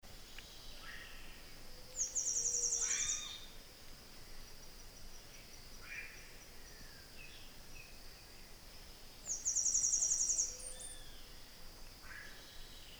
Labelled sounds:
Temminck's Seedeater (Sporophila falcirostris)
- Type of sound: song
- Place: Reserva Ecológica dos Petroleiros, Tinguá, Nova Iguaçu, RJ, Brazil
- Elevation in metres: 150
- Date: 2015-08-12 09:00